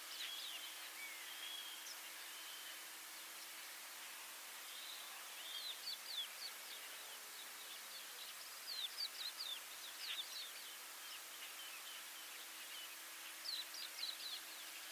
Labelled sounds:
Crested Lark (Galerida cristata)
- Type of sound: song